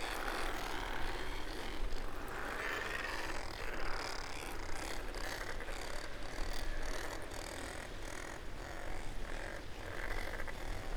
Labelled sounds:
Razorbill (Alca torda)
- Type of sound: call